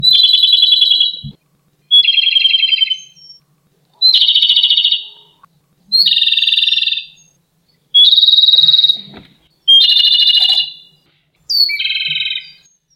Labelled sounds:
Japanese Robin (Larvivora akahige)
- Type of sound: song
- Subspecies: akahige
- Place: Forest west of Lake Onneto, near Nemuro, Hokkaido, Japan
- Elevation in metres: 40
- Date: 2019-06-10 06:00